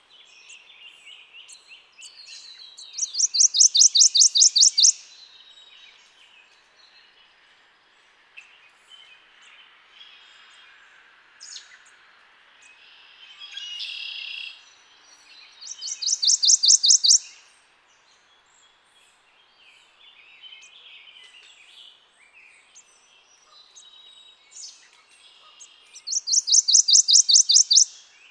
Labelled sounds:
Prothonotary Warbler (Protonotaria citrea)